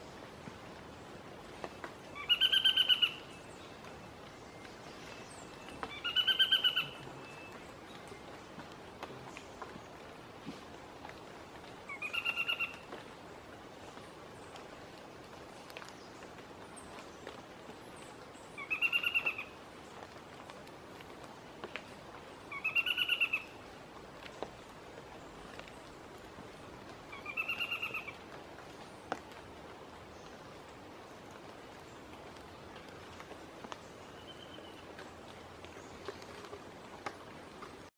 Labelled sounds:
Narino Tapaculo (Scytalopus vicinior)
- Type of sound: song